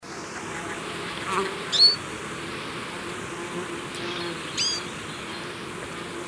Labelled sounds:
Hooded Siskin (Spinus magellanicus)
- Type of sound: flight calls
- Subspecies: paulus
- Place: Zamora-Chinchipe: Quebrada Calderón, upper Río Isimanchi, Cordillera Las Lagunillas, Ecuador
- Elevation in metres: 3150
- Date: 1992-11-08